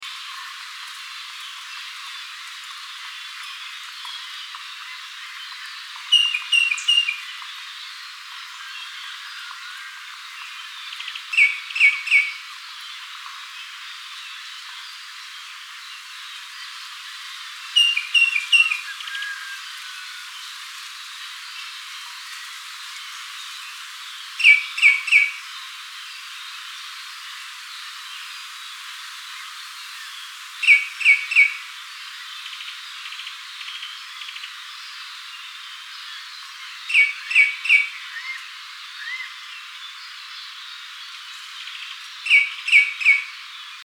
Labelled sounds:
Cuban Blackbird (Ptiloxena atroviolacea)
- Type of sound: call
- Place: Finca La Belen, Camaguey, Cuba
- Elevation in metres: 120
- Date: 2011-02-14 09:58